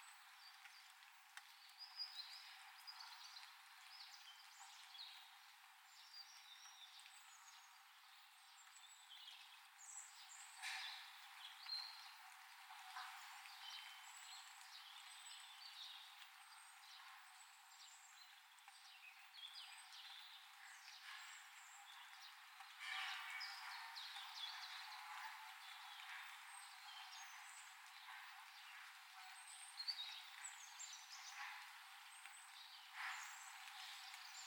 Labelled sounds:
European Robin (Erithacus rubecula)
- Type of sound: song